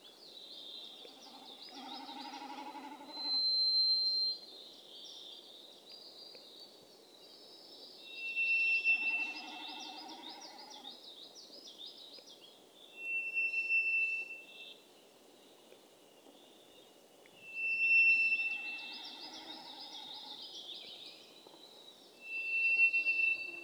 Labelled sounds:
White's Thrush (Zoothera aurea)